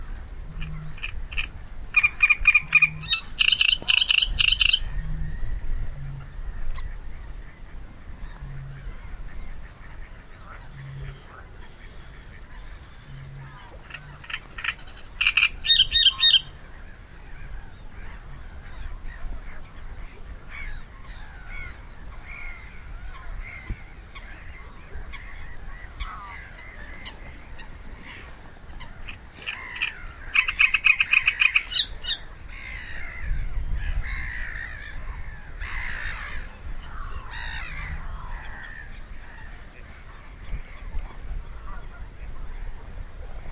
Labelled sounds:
Great Reed Warbler (Acrocephalus arundinaceus)
- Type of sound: song
- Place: Mecklenburgische Schweiz und Kummerower See - Landkreis Demmin (near Dargun), Mecklenburg-Vorpommern, Germany
- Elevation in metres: 0
- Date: 2014-05-31 21:30